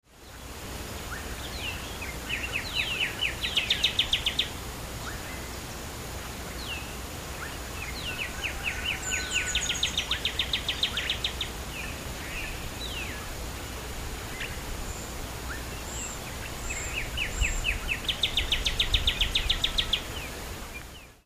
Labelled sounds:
Northern Cardinal (Cardinalis cardinalis)
- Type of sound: song
- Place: Lamanai Outpost Lodge, Belize
- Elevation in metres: 7
- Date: 2011-04-01